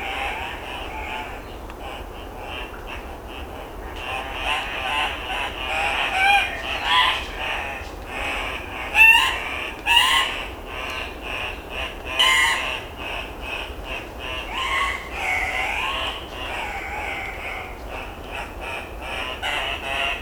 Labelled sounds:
Andean Cock-of-the-rock (Rupicola peruvianus)